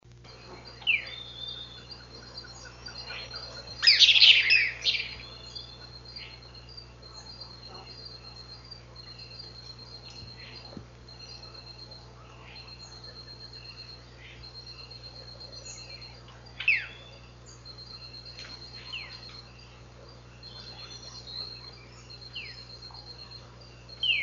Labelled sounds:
Large Elaenia (Elaenia spectabilis)
- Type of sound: call, song
- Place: Brazil Barbalha, Chapado do Araripe, south of Ceará State., Brazil
- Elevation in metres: 400
- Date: 2004-11-27 07:40